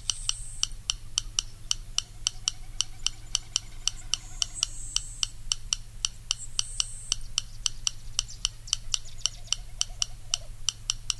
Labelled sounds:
Yellow Rail (Coturnicops noveboracensis)
- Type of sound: song